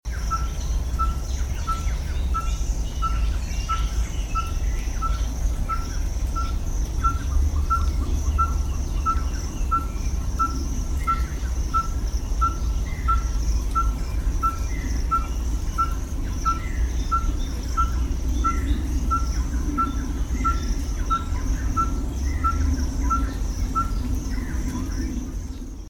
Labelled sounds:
Yellow-fronted Tinkerbird (Pogoniulus chrysoconus)
- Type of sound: song
- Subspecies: chrysoconus
- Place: Forêt de Bängr-Weoogo, Ouagadougou, Burkina Faso
- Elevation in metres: 290
- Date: 2011-05-14 09:40